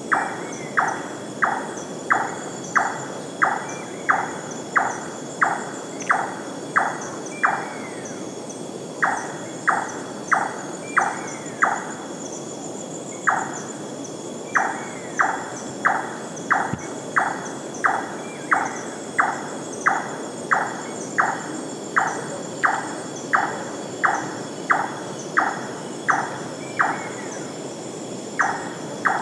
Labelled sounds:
Large-tailed Nightjar (Caprimulgus macrurus)
- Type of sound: song